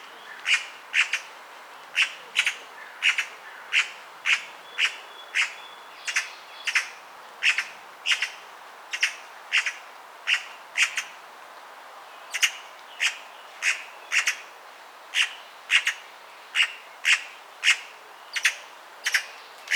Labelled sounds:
Eurasian Magpie (Pica pica)
- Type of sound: call
- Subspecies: pica
- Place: Jardin des Plantes, Paris, Île-de-France, France
- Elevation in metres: 40
- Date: 2019-05-19 19:30
- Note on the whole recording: Bird calling whilst hopping from branch to branch in an oak thicket within a public park, eventually chased by a Carrion Crow. Background noises: rain, walkers-by Distance: <5m Equipment: Tascam DR-100mkIII + Sennheiser ME66/K6 + Rycote Windjammer Edits: -12dB high pass filter at 800Hz